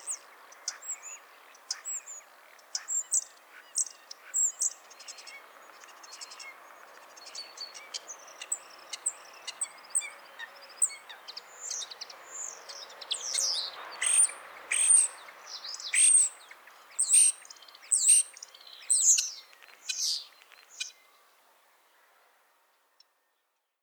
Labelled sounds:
Common Starling (Sturnus vulgaris)
- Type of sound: song